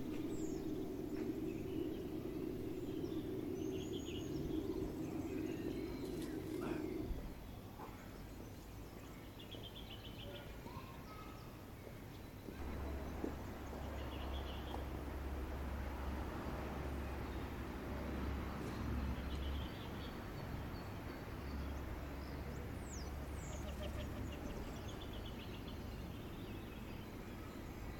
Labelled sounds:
European Serin (Serinus serinus)
- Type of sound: song